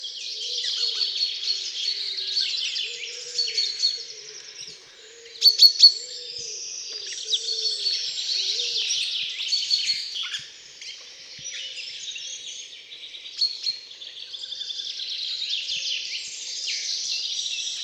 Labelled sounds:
Eurasian Golden Oriole (Oriolus oriolus)
- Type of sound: alarm call, call, flight call, squeaky interactions in flight
- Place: Les Bréviaires, Yvelines, Île-de-France, France
- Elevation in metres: 170
- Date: 2020-05-24 06:00